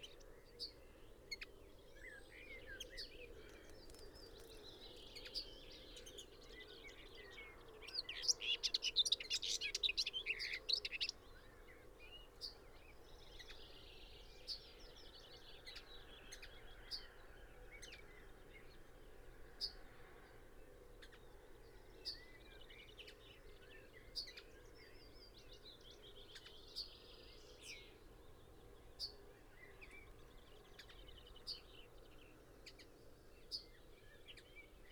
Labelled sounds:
Lesser Whitethroat (Curruca curruca)
- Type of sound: song